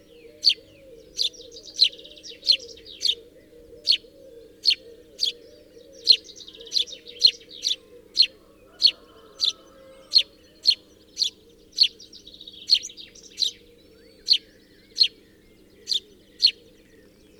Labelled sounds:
House Sparrow (Passer domesticus)
- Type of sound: call